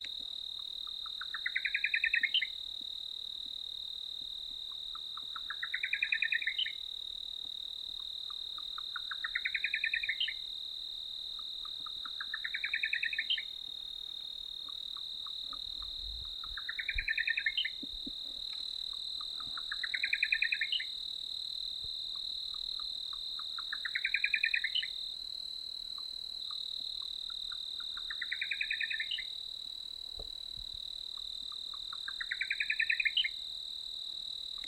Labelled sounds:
Buff-collared Nightjar (Antrostomus ridgwayi)
- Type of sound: song
- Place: Proctor Road, Pima, Arizona, United States
- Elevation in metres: 1300
- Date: 2013-06-23 00:30
- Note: One of two birds present that night. Bird sang all night. (We camped at Proctor Rd.)